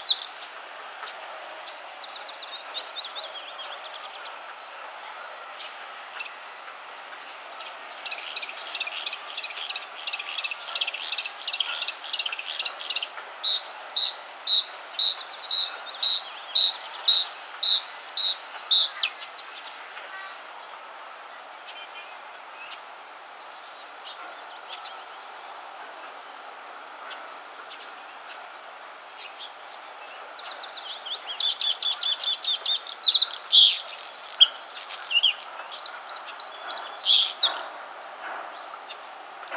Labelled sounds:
Bluethroat (Luscinia svecica)
- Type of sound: song